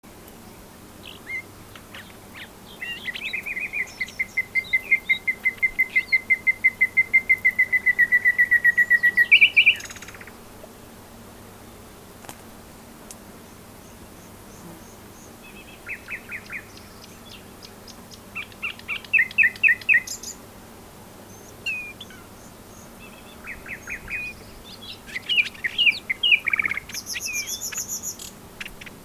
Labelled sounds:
Common Nightingale (Luscinia megarhynchos)
- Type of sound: song
- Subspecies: golzii
- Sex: male
- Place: Kyzyltepa District, Navoiy Province, Uzbekistan
- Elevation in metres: 240
- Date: 2014-05-07 17:00